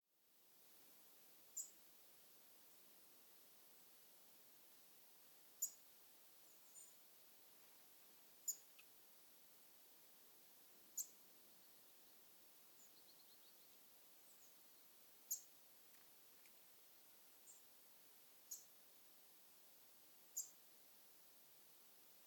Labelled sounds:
European Robin (Erithacus rubecula)
- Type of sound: call
- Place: Hernar, Øygarden, Vestland, Norway
- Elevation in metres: 10
- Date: 2020-10-15 11:35